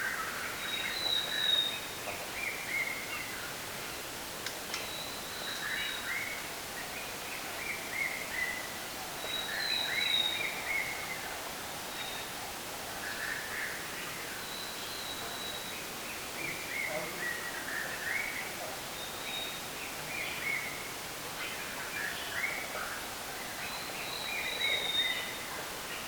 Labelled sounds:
Swynnerton's Robin (Swynnertonia swynnertoni)
- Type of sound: song
- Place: Suni camp, Chita Forest, southern Udzungwa Scarp, Tanzania
- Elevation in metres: 1502
- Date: 2019-07-12 18:23